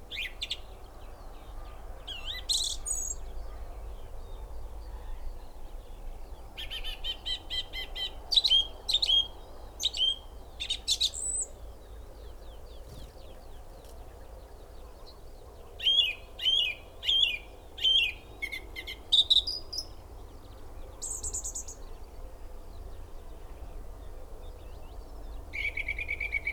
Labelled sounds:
Song Thrush (Turdus philomelos)
- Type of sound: song